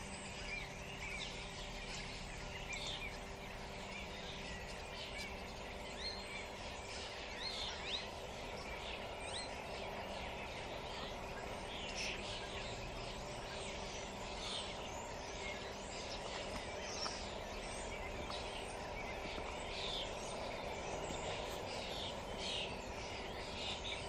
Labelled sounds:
Common Starling (Sturnus vulgaris)
- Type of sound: call
- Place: Peine (near Uetze), Niedersachsen, Germany
- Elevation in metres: 50
- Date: 2021-05-30 21:25
- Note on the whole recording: Tascam DR-05X – recording not modified. Recorded in trees. Birds stay there for the night